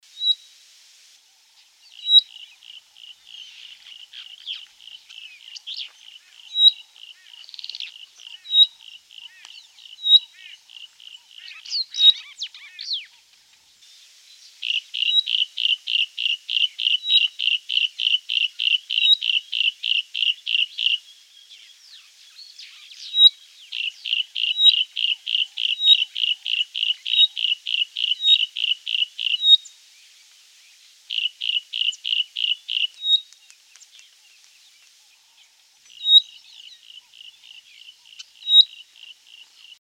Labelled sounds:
Pygmy Batis (Batis perkeo)
- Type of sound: song
- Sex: male
- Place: Buffalo Springs NP, Kenya
- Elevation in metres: 900
- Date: 2018-11-16 07:54